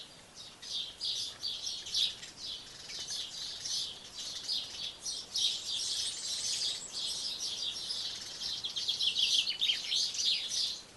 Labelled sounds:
House Sparrow (Passer domesticus)